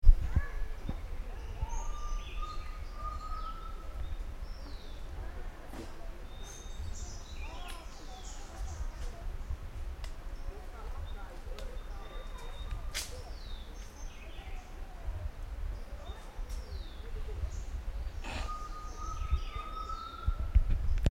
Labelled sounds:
Undulated Tinamou (Crypturellus undulatus)
- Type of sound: call
- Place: Pirenópolis, Goiás, Brazil
- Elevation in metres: 800
- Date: 2018-07-13 11:47
- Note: In Vagafogo environmental protection area with family